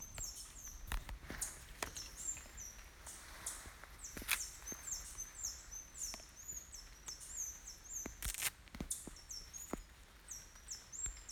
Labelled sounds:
Orange-billed Sparrow (Arremon aurantiirostris)
- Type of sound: call, song
- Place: Reserva Laguna Belgica, Ocozocoautla de Espinosa, Chiapas, Mexico
- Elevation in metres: 1000
- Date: 2017-10-29 12:15
- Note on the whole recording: Recording unmodified. Vocalizations in response to playback. Habitat was thick underbrush in moist tropical forest